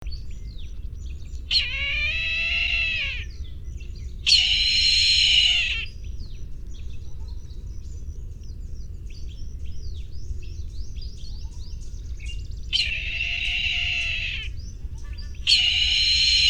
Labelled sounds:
Brahminy Kite (Haliastur indus)
- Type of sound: flight call
- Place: Succorro plateau, North Goa, Goa, India
- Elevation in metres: 20
- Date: 2009-02-07 07:35
- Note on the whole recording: Juvenile birds circling